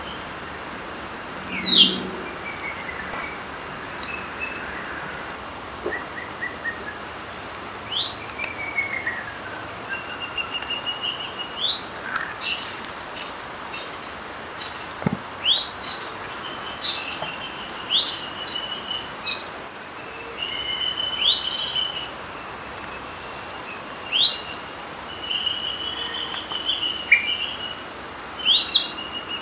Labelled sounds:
Band-tailed Manakin (Pipra fasciicauda)
- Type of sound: call, song
- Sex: male
- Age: adult
- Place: Setor Samambaia, mata seca, perto da UFG-Agronomia, Goiânia-Goiás, Brazil
- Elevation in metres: 750
- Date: 2021-05-20 9:34